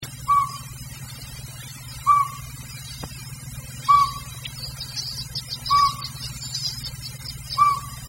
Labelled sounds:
Northern Pygmy Owl (Glaucidium californicum)
- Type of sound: call
- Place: Napa County, CA, United States
- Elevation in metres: 200
- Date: 1975-04-15 09:00
- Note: below the Conn Dam